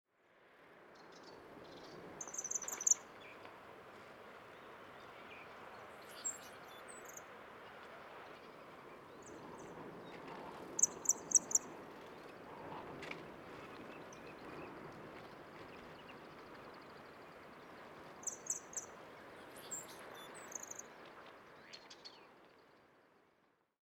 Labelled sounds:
Red Fody (Foudia madagascariensis)
- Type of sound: call
- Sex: male
- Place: Anakao Ocean Lodge, Madagascar
- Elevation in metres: 10
- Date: 2015-11-06 16:47